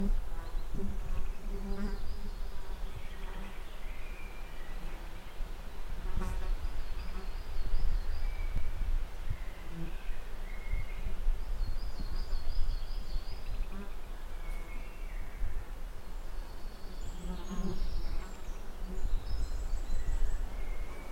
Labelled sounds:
Hazel Grouse (Tetrastes bonasia)
- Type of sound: call
- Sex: female
- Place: Gmina Rymanów, krośnieński, Województwo podkarpackie, Poland
- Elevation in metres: 650
- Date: 2018-06-01 17:00
- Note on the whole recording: she calls for >10 small but flying young, very silent series